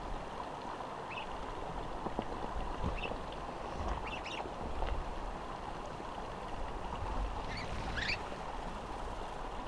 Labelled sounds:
African Crimson-winged Finch (Rhodopechys alienus)
- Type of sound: call, flight call
- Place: Oukaimeden, Al Haouz, Marrakesh-Safi, Morocco
- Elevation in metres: 2700
- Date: 2024-03-16 08:00